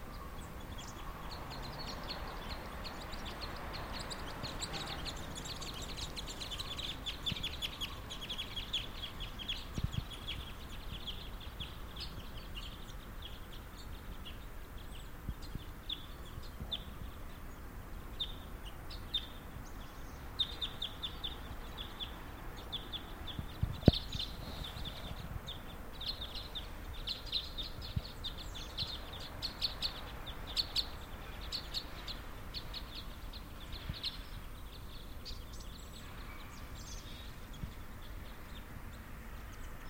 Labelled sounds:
Red Crossbill (Loxia curvirostra)